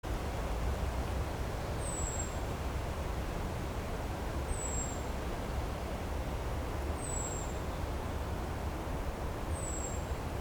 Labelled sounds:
European Robin (Erithacus rubecula)
- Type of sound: alarm call
- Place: Cheboksary, gorod Cheboksary, Chuvashia, Russian Federation
- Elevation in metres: 160
- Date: 2016-06-20 13:00